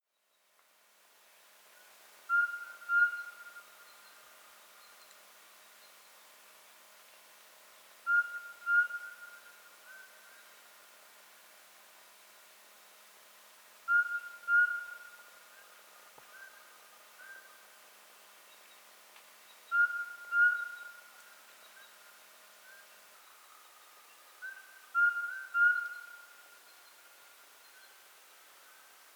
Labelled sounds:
Mountain Scops Owl (Otus spilocephalus)
- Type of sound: song
- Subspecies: hambroecki
- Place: Dahua Road, Zhuqi Township, Chiayi County, Taiwan Province, Taiwan
- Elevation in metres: 1100
- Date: 2017-03-07 03:00